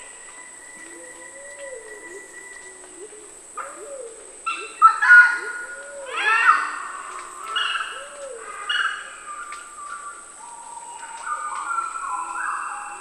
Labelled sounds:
Orange-footed Scrubfowl (Megapodius reinwardt)
- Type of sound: song